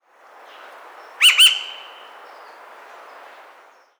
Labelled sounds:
Greater Yellownape (Chrysophlegma flavinucha)
- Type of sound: call
- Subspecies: flavinucha
- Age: adult
- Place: Gaoligongshan National Nature Reserve, China
- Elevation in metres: 1800
- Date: 2017-12-27 08:00